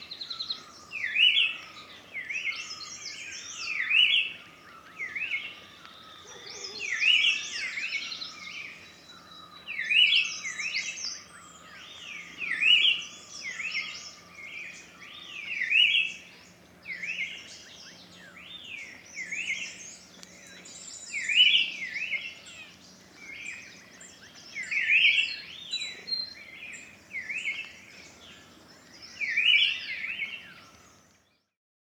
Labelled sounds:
Chestnut-crowned Laughingthrush (Trochalopteron erythrocephalum)
- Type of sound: song